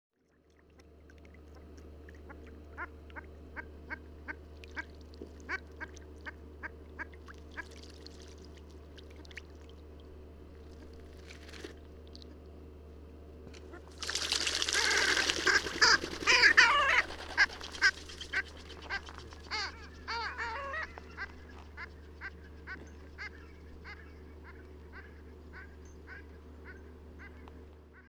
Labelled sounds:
Long-tailed Duck (Clangula hyemalis)
- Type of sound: call
- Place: Ny-Ålesund, Svalbard, Norway
- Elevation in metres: 10
- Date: 2007-07-13